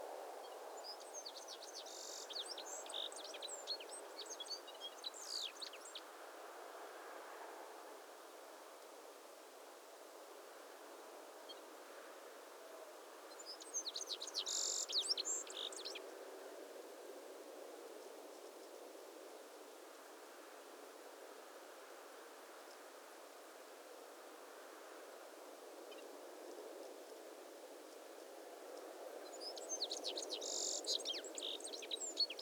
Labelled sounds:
Citril Finch (Carduelis citrinella)
- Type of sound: call, flight call, song
- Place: Arvieux, Hautes-Alpes, Provence-Alpes-Côte d'Azur, France
- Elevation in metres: 2400
- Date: 2020-07-14 13:00